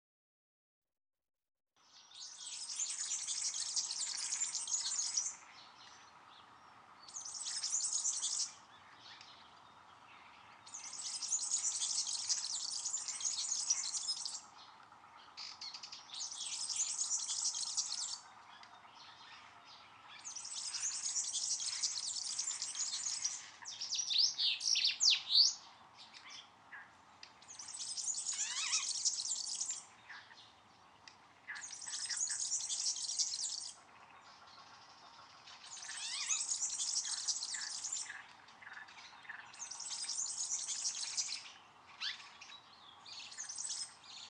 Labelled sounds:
European Serin (Serinus serinus)
- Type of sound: song
- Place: Oued Massa, Morocco
- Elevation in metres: 20
- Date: 2000-03-02 17:30